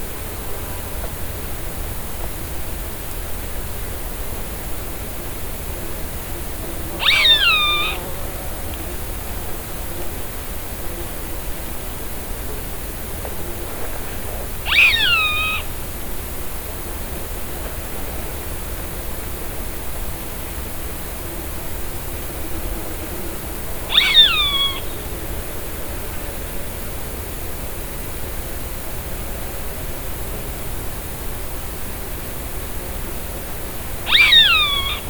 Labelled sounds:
Roadside Hawk (Rupornis magnirostris)
- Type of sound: call